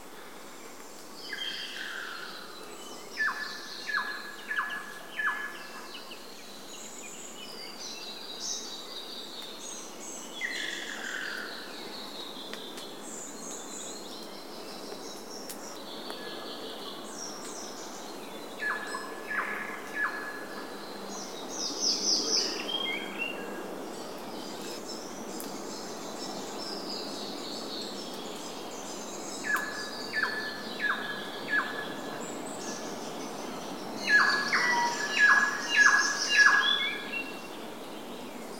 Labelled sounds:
New Zealand Bellbird (Anthornis melanura)
- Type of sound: song